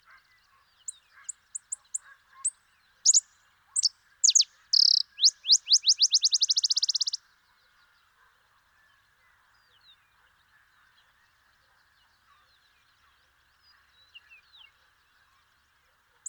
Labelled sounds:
Botteri's Sparrow (Peucaea botterii)
- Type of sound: song
- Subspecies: botterii
- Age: adult
- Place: MX - Oaxaca - SAn Agustin Etla viejo camino a San Pablo, Mexico
- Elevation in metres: 1700
- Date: 2020-07-16 07:00
- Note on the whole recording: Wildtronics mono amplified, Tascam DR05. Normalized -10db, aufilter in low frequency. Perch on Huizache tree